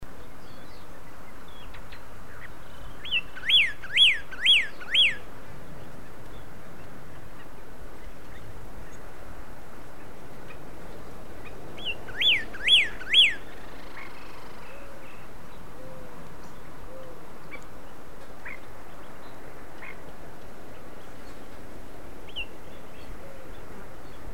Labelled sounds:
Pyrrhuloxia (Cardinalis sinuatus)
- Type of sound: song
- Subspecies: peninsulae
- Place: Mexico El Centenario, near La Paz, Baja Sur, Mexico
- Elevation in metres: 10
- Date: 2007-03-18 16:10